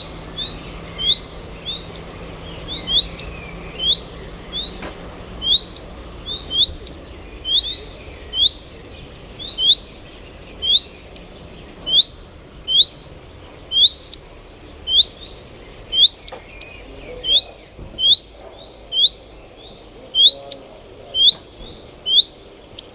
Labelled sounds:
Common Redstart (Phoenicurus phoenicurus)
- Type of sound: alarm call